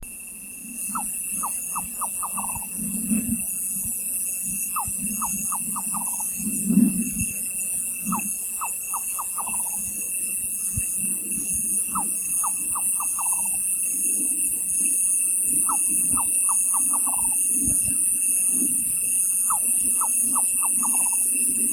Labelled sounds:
Sulawesi Nightjar (Caprimulgus celebensis)
- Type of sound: call
- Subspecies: celebensis
- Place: Sulawesi: Tangkoko lowlands, Indonesia
- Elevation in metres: 30
- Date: 2012-11-20 18:30
- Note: Recording filtered for background noise and amplified Bird calling from a tree at the edge of a clearing after sunset